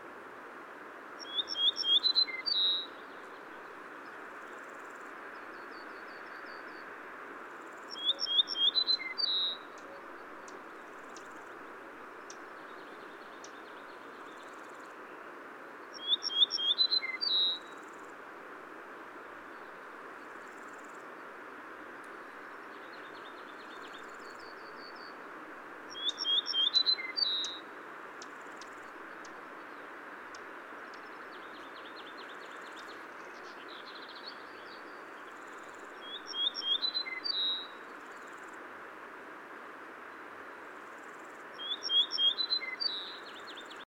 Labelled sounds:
Ortolan Bunting (Emberiza hortulana)
- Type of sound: song